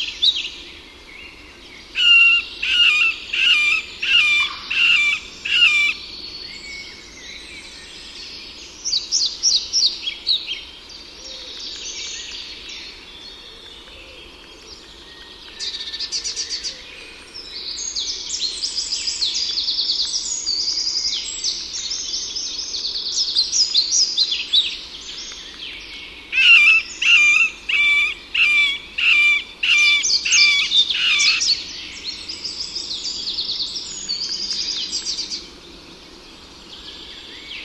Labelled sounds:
Middle Spotted Woodpecker (Dendrocoptes medius)